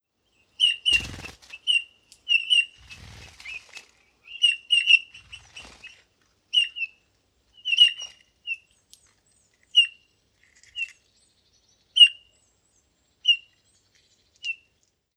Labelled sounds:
Eurasian Bullfinch (Pyrrhula pyrrhula)
- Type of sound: call
- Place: Bådahällan, Umeå Municipality, Västerbotten County, Sweden
- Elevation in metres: 0
- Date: 2022-12-14 10:00